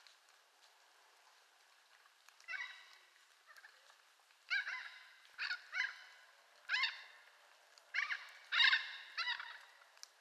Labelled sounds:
Eared Quetzal (Euptilotis neoxenus)
- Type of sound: song